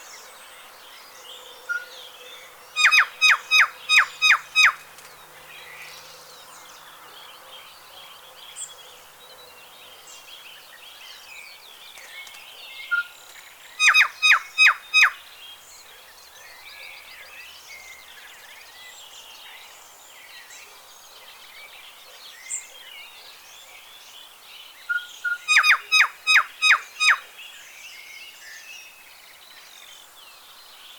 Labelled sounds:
Tui (Prosthemadera novaeseelandiae)
- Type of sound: song
- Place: Paraparaumu, Kapiti Coast District, Wellington, New Zealand
- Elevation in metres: 10
- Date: 2011-12-10 07:00